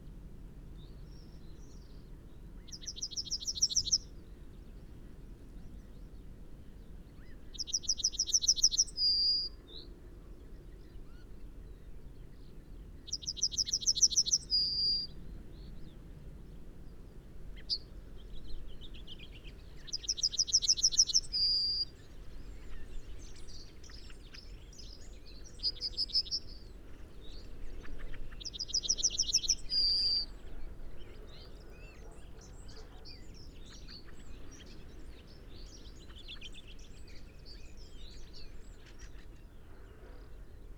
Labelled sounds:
Yellowhammer (Emberiza citrinella)
- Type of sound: song